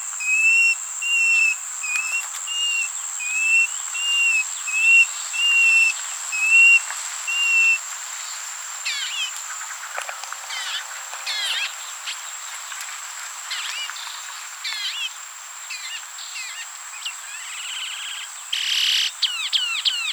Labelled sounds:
White-bellied Seedeater (Sporophila leucoptera)